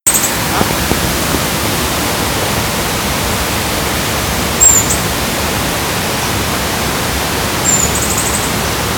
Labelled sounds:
Olive Finch (Arremon castaneiceps)
- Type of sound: call
- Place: Condoto, Choco, Colombia
- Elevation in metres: 1600
- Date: 2016-10-18 17:01